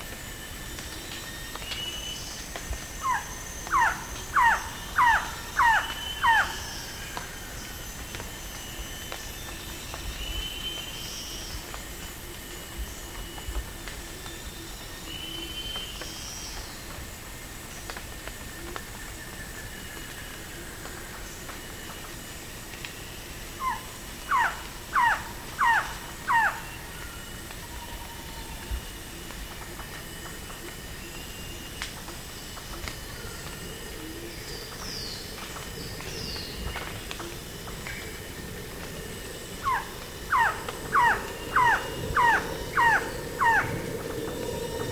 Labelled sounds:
Red-naped Trogon (Harpactes kasumba)
- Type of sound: song